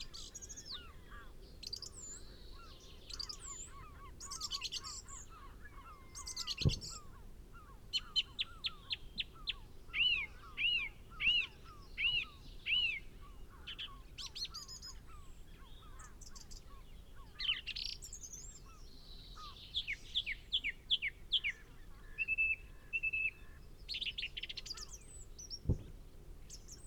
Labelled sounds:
Song Thrush (Turdus philomelos)
- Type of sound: song